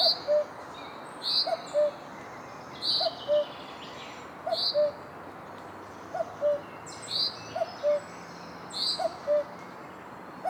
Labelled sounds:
Common Cuckoo (Cuculus canorus)
- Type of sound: song